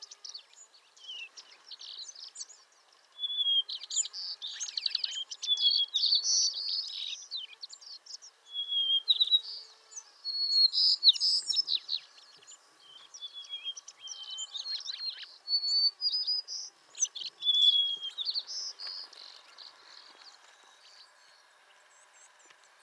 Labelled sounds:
White-crowned Sparrow (Zonotrichia leucophrys)